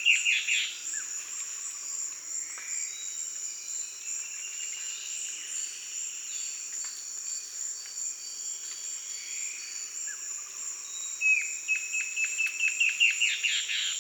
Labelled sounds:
Spix's Warbling Antbird (Hypocnemis striata)
- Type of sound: song